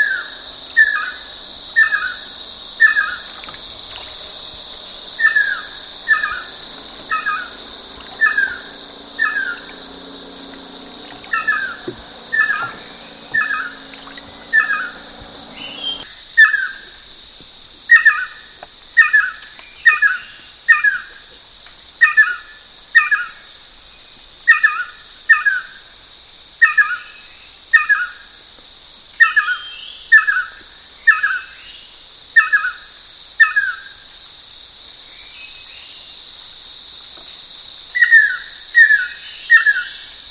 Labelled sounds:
Ruddy Kingfisher (Halcyon coromanda)
- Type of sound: song